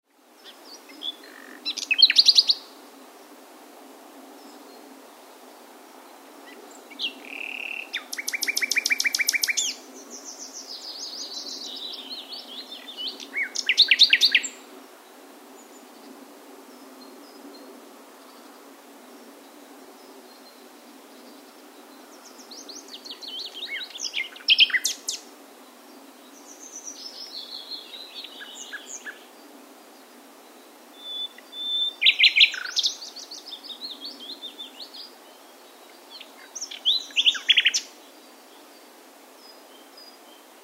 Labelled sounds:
Common Nightingale (Luscinia megarhynchos)
- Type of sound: song
- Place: Blankenburgerduin, Meijendel, Wassenaar, ZH, Netherlands
- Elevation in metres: 5
- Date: 2011-04-14 09:15